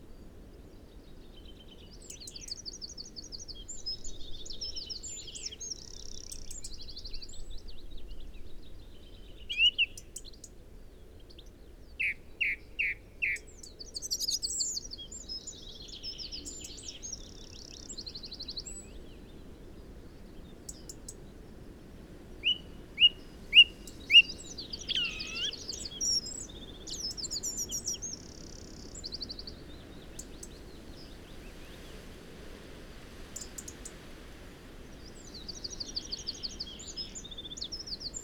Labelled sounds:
Song Thrush (Turdus philomelos)
- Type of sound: song